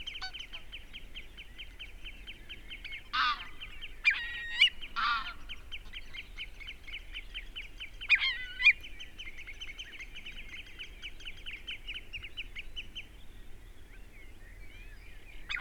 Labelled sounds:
Eurasian Curlew (Numenius arquata)